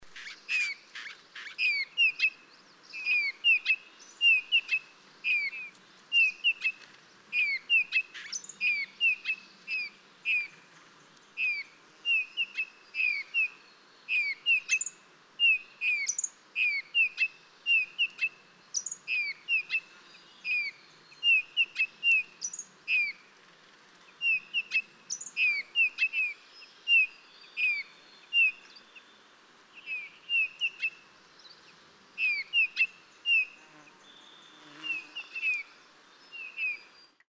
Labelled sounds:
Grey-headed Bullfinch (Pyrrhula erythaca)
- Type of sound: call
- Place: Beishan National Forest Park, Qinghai, China
- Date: 2019-07-06 17:00